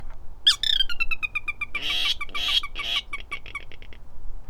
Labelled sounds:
Sora (Porzana carolina)
- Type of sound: call
- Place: 5 (near Coushatta), Red River Parish, Louisiana, United States
- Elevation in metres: 40
- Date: 2013-12-31 16:05
- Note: Same, just after XC215677 VIRA grunt series beings just before 02. Also clapped